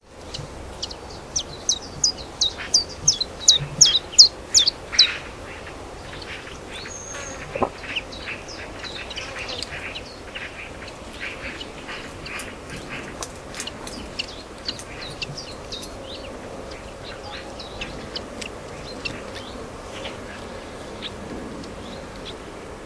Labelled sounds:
Common Chiffchaff (Phylloscopus collybita)
- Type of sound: call, song
- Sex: male
- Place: San Giovanni in Persiceto, Città Metropolitana di Bologna, Emilia-Romagna, Italy
- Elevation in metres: 30
- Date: 2020-10-10 12:37